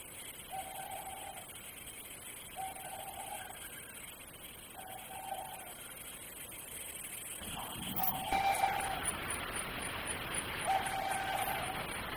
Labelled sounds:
Dulit Frogmouth (Batrachostomus harterti)
- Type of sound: song
- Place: Bakalalan, Sarawak, Borneo, Malaysia
- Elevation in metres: 1100
- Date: 2015-04-05 19:00